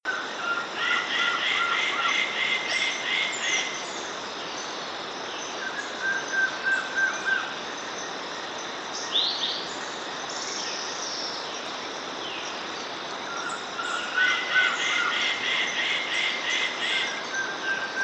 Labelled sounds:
White-throated Woodpecker (Piculus leucolaemus)
- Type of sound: song
- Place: Mirador de Lumbaqui, Sucumbios, Ecuador
- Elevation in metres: 800
- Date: 2011-05-08 7:30